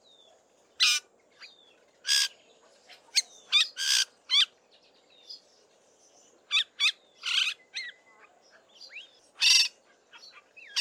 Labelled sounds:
Fork-tailed Drongo (Dicrurus adsimilis)
- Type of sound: song
- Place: Makana Local Municipality (near Grahamstown), Western District, Eastern Cape, South Africa
- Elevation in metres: 600
- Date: 2021-01-08 09:30